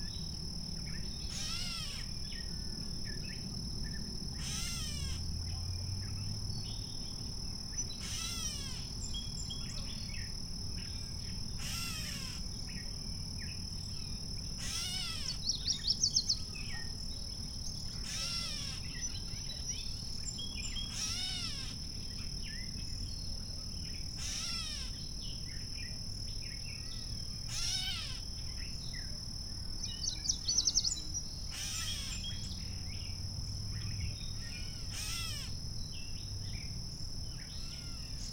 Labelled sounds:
Grey Catbird (Dumetella carolinensis)